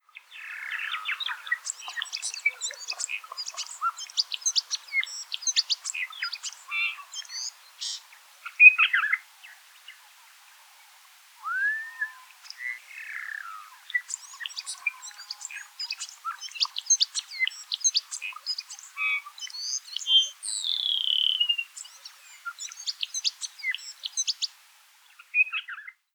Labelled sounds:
Green-winged Pytilia (Pytilia melba)
- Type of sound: call
- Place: Delareyville, Ngaka Modiri Molema, North West, South Africa
- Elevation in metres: 1500
- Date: 2019-05-28 07:00
- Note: Bird with the peculiar calls they make. In scattered, small bushes next to road